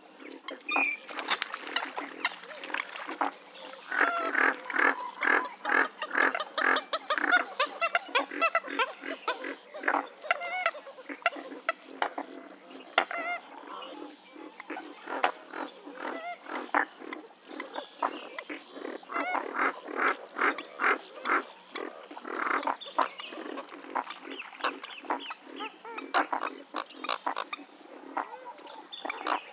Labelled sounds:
Purple Gallinule (Porphyrio martinica)